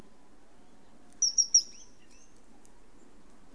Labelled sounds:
Common Kingfisher (Alcedo atthis)
- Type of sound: call
- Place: Miszkowice (near Bukówka), Kamienna Góra County, Lower Silesian Voivodeship, Poland
- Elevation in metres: 550
- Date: 2020-10-09 16:50